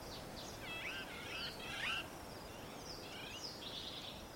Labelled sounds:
Violet-backed Starling (Cinnyricinclus leucogaster)
- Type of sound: call, song
- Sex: female, male
- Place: Ol Pajeta Conservancy, Laikipia, Kenya
- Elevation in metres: 1800
- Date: 2015-05-03 07:30